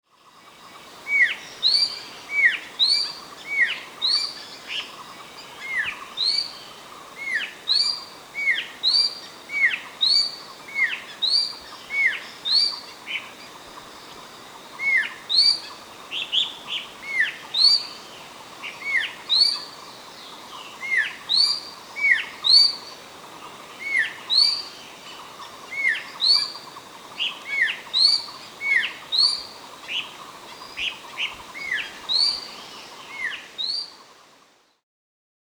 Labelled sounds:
Red-billed Scimitar Babbler (Pomatorhinus ochraceiceps)
- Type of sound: song
- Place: Ta Nung Valley, Vietnam
- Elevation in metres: 1400